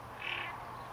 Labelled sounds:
Common Pochard (Aythya ferina)
- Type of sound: call
- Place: Forêt d'Orient Natural Regional Park (near Dienville), Aube, Grand Est, France
- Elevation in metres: 130
- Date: 2018-11-03 11:00